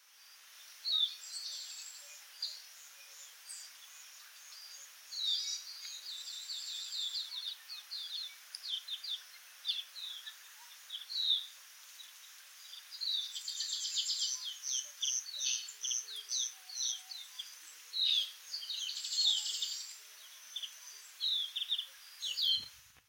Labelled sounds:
Northern Yellow White-eye (Zosterops senegalensis)
- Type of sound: call
- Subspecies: jacksoni
- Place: Maruri, Nairobi, Kenya
- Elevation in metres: 1600
- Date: 2015-12-06 17:30
- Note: First calling in flight, then while feeding; initially reported as Kikuyu White-eye but see forum; assumed to be Northern Yellow but not 100% certain (J. Bradley: "could be Northern Yellow or possibly Pale White-eye at that location")